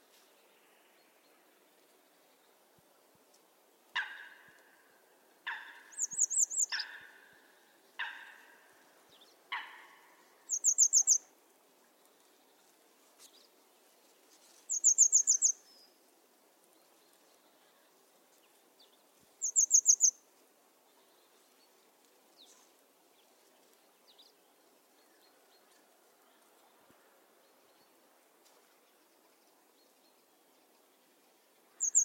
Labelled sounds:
Grey Wagtail (Motacilla cinerea)
- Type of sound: song